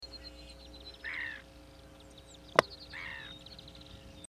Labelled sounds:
Brown-hooded Gull (Chroicocephalus maculipennis)
- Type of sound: flight call
- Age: adult
- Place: Mostardas, State of Rio Grande do Sul, Brazil
- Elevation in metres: 10
- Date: 2019-11-22 06:30